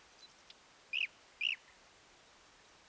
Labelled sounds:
Blue-cheeked Bee-eater (Merops persicus)
- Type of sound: flight call
- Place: Madinatal Umran, Al-Ahsa, Eastern Province, Saudi Arabia
- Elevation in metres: 110
- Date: 2021-05-28 05:00